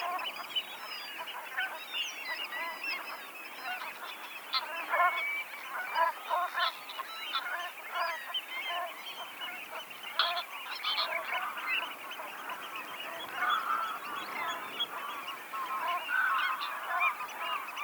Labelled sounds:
Brant Goose (Branta bernicla)
- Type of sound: call
- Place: Damm, Binnenseite, near Tüskedorsee, Borkum, Leer, Lower Saxony, Germany
- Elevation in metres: 0
- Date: 2019-05-19 07:42